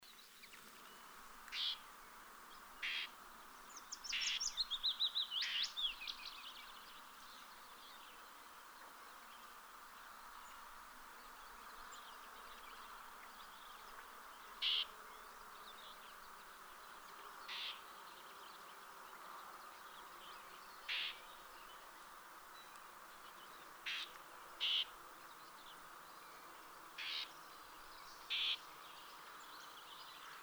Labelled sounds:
Common Whitethroat (Curruca communis)
- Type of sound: alarm call
- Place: Welwyn Hatfield (near Hatfield), Hertfordshire, England, United Kingdom
- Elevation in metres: 80
- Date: 2016-05-01 08:31